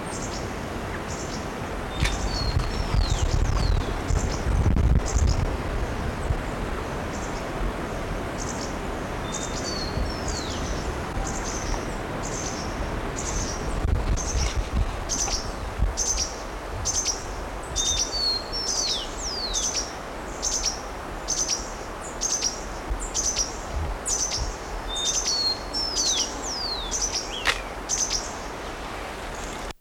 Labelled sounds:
Lesser Violetear (Colibri cyanotus)
- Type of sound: song